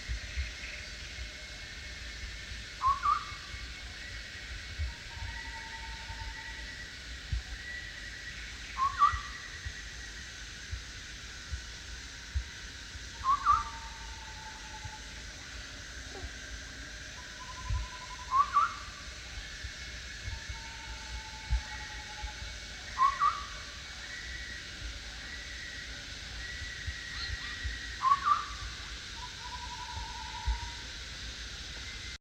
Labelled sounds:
Sunda Scimitar Babbler (Pomatorhinus bornensis)
- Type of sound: song